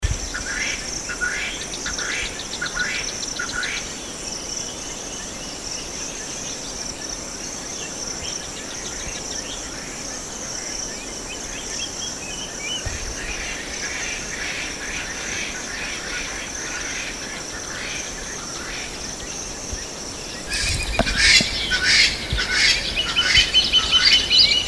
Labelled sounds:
Double-spurred Spurfowl (Pternistis bicalcaratus)
- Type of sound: call
- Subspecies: bicalcaratus
- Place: Mole National Park, Ghana
- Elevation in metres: 150
- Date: 2010-03-08
- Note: Several birds calling from the water hole below Mole Motel